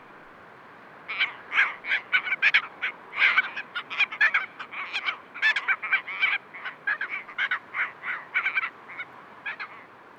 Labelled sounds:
Red-tailed Tropicbird (Phaethon rubricauda)
- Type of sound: call